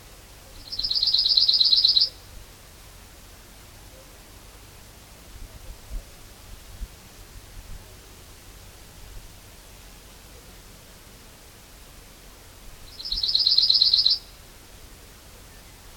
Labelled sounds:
Cirl Bunting (Emberiza cirlus)
- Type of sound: song